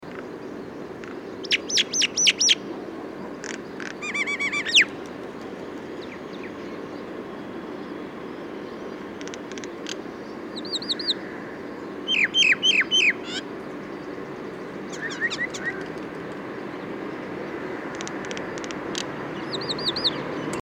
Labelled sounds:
Common Myna (Acridotheres tristis)
- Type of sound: song
- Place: Al Bustan Hotel, Oman
- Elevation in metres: 50
- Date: 2010-02-11 09:00